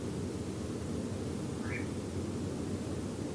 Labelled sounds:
European Nightjar (Caprimulgus europaeus)
- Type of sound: call, flight call, nocturnal flight call
- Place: Abrantes NFC1, Portugal
- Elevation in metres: 160
- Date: 2018-09-07 05:00